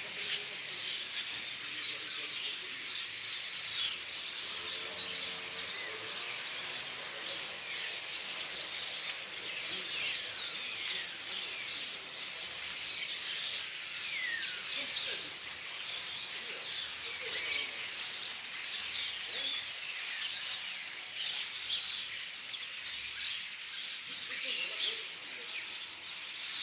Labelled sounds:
Spotless Starling (Sturnus unicolor)